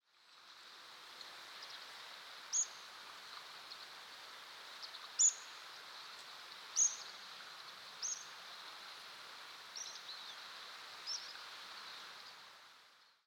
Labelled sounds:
European Rock Pipit (Anthus petrosus)
- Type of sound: flight call
- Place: Landsort, Nynäshamn Municipality, Stockholms län, Sweden
- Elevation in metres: 10
- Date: 2022-09-18 09:00
- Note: Diurnally migrating bird